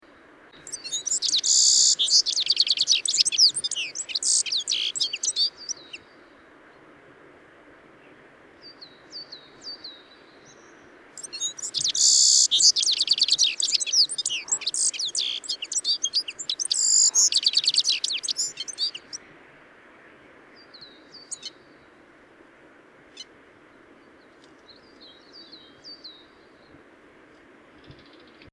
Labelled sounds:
Citril Finch (Carduelis citrinella)
- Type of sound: call, song
- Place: Garmisch-Partenkirchen, Upper Bavaria, Bavaria, Germany
- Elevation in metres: 1700
- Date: 2014-04-26 18:00